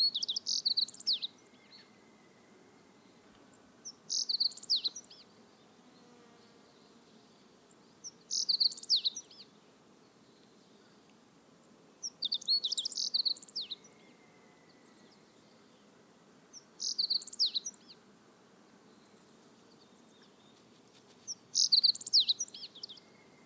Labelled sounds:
Meadow Bunting (Emberiza cioides)
- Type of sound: song